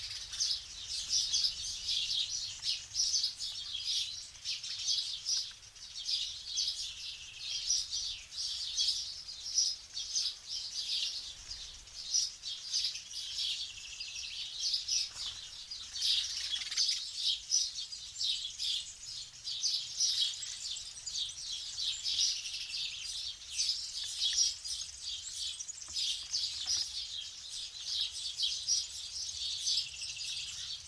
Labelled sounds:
House Sparrow (Passer domesticus)